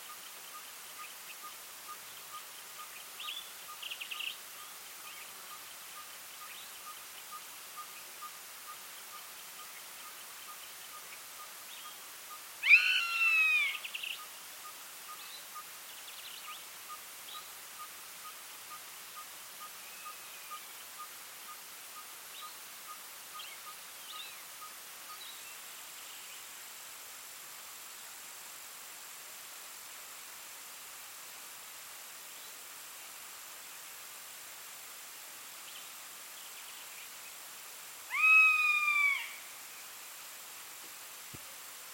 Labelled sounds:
Long-crested Eagle (Lophaetus occipitalis)
- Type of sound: call